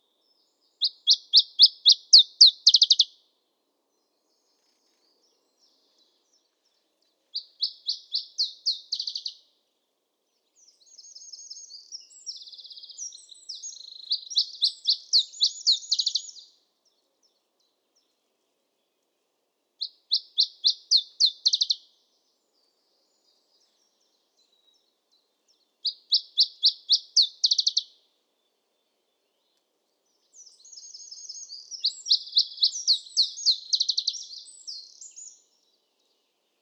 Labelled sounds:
Iberian Chiffchaff (Phylloscopus ibericus)
- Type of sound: song